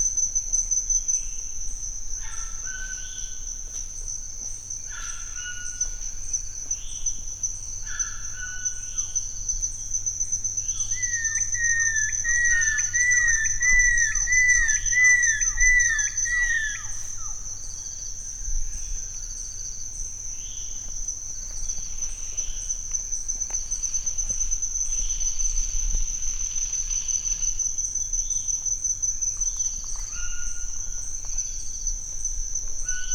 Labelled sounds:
Black-throated Antshrike (Frederickena viridis)
- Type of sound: song